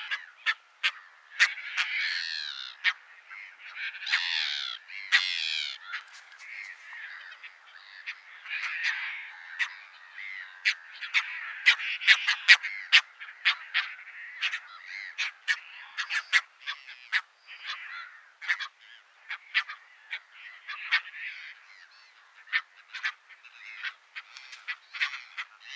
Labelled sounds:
Caspian Tern (Hydroprogne caspia)